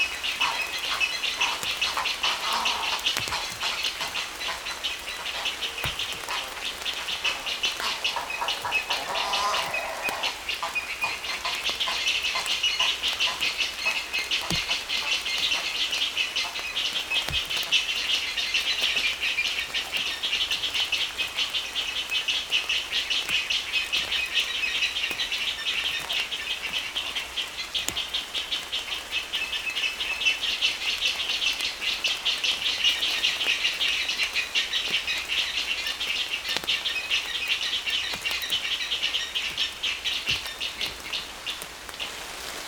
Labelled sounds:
Grey Heron (Ardea cinerea)